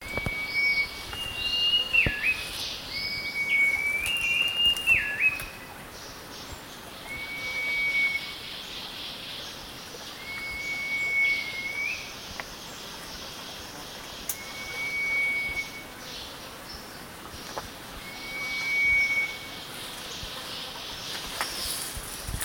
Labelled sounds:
Winifred's Warbler (Scepomycter winifredae)
- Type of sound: song
- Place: Uluguru Mts. Above Tegetero Mission, Tanzania
- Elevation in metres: 1400
- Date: 2015-09-11 16:00
- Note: responding very high in mid-canopy